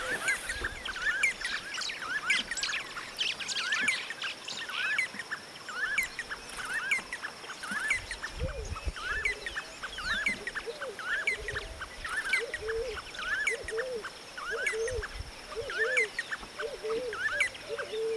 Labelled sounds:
D'Arnaud's Barbet (Trachyphonus darnaudii)
- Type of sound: song
- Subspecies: boehmi
- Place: Samburu National Reserve, Kenya
- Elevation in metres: 900
- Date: 2023-04-07 08:30